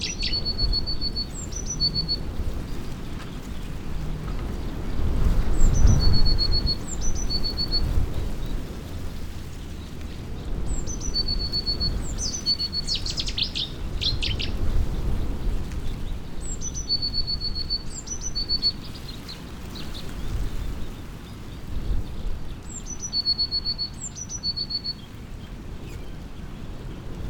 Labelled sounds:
Cetti's Warbler (Cettia cetti)
- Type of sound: song